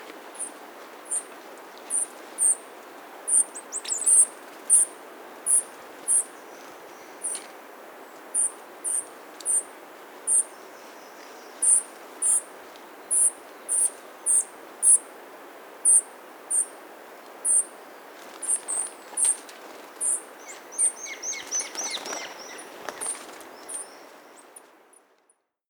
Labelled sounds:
Slaty Brushfinch (Atlapetes schistaceus)
- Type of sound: call
- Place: Ukuku Rural Lodge, Juntas, Ibague, Tolima, Colombia @ (4.5585, -75.3275), Colombia
- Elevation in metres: 1900
- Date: 2020-07-19 08:00
- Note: calls from a group of at least 3 birds